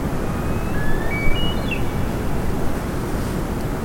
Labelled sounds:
Caucasian Snowcock (Tetraogallus caucasicus)
- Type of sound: song
- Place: Mtskheta-Mtianeti, Georgia
- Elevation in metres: 3100
- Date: 2014-09-13 08:00